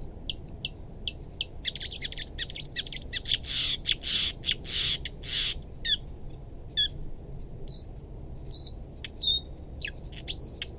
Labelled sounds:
Marsh Warbler (Acrocephalus palustris)
- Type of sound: song